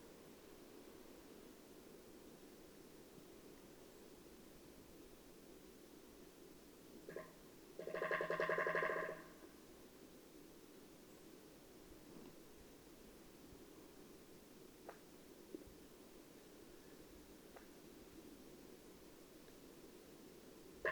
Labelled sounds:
Eurasian Three-toed Woodpecker (Picoides tridactylus)
- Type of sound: drumming